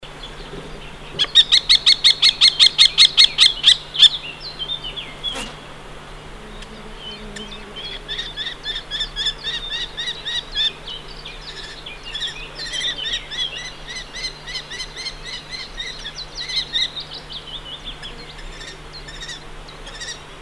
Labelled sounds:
Common Kestrel (Falco tinnunculus)
- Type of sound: begging call, call, flight call, song
- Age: adult, juvenile
- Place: Colacu, Comuna Fundu Moldovei, Județul Suceava, Romania
- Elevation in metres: 850
- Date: 2013-07-10 10:00